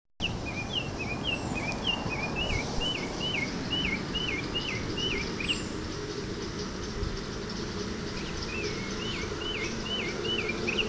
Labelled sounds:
African Thrush (Turdus pelios)
- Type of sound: song
- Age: adult
- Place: University Campus, Maiduguri, Borno, Nigeria
- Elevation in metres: 340
- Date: 2020-08-13 18:00
- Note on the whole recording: Sitting at lower part of canopy of Faidherbia albida tree. Uncut recording except for 10secs esstarting at 2.15. High pitched regular single note background sound is made by juveniles of an unidentified owl. Mic between 15 to 25 metres away